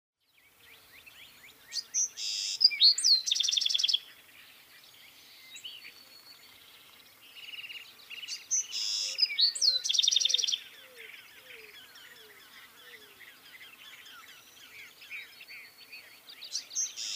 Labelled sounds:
Bewick's Wren (Thryomanes bewickii)
- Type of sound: song
- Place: Kickapoo Cavern State Park, Texas, United States
- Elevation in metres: 550
- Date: 2012-04-08 10:52